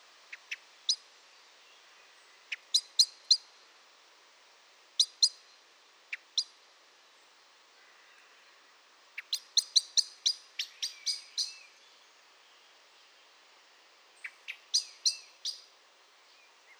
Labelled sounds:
Common Blackbird (Turdus merula)
- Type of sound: call
- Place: Arrondissement de Rouen (near Jumièges), Seine-Maritime, Normandie, Abbaye de Jumièges, France
- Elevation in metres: 10
- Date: 2022-05-20 15:47
- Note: Tascam DR05X and Dodotronic parabole. Windy afternoon. Thanks to the Abbaye de Jumièges